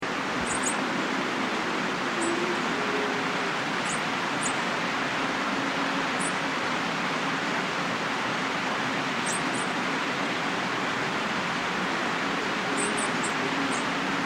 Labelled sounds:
Scarlet-bellied Mountain Tanager (Anisognathus igniventris)
- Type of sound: call
- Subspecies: igniventris
- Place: Corani high, Cochabamba, Bolivia
- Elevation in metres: 2600
- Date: 1999-05-21 10:31